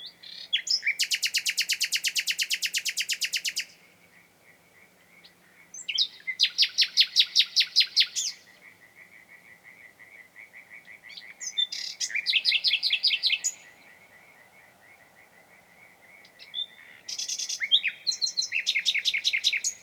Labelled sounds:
Common Nightingale (Luscinia megarhynchos)
- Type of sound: song